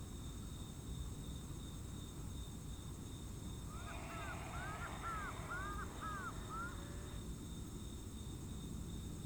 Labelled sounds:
Giant Snipe (Gallinago undulata)
- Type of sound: song, display
- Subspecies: undulata
- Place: Matoury, Matoury, Arrondissement of Cayenne, French Guiana
- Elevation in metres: 10
- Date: 2020-11-12 05:00